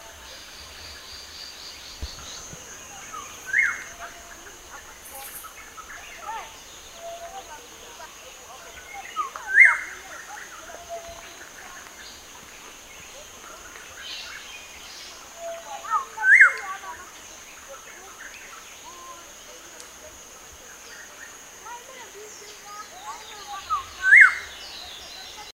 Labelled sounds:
Black-winged Oriole (Oriolus nigripennis)
- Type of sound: song